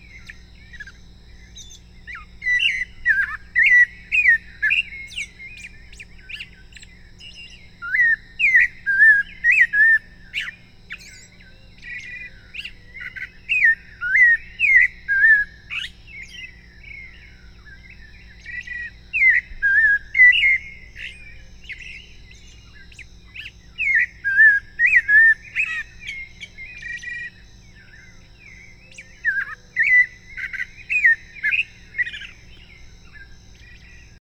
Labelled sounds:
Clay-colored Thrush (Turdus grayi)
- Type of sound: song